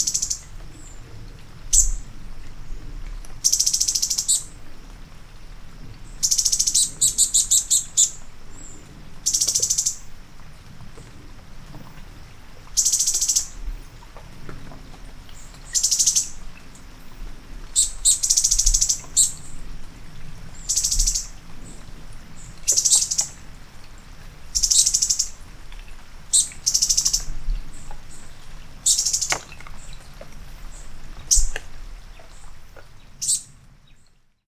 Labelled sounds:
Squamate Antbird (Myrmoderus squamosus)